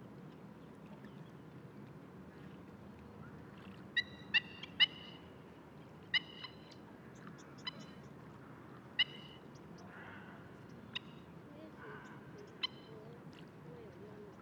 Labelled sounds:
Black-winged Stilt (Himantopus himantopus)
- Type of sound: call